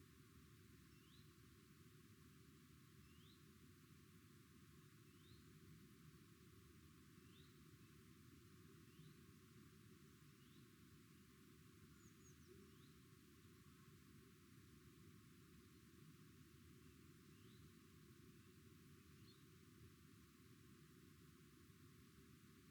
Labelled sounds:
Common Chaffinch (Fringilla coelebs)